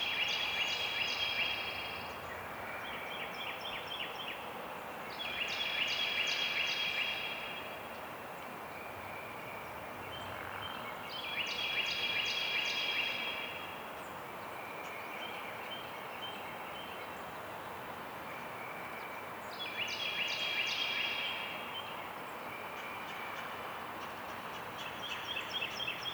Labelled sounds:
Carolina Wren (Thryothorus ludovicianus)
- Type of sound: song